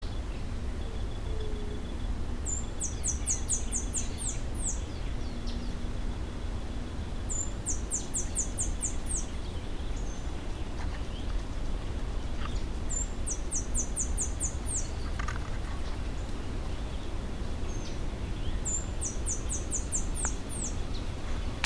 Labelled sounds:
Saffron-billed Sparrow (Arremon flavirostris)
- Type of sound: song
- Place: Botucatu, São Paulo, Brazil
- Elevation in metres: 850
- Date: 2016-02-14 07:00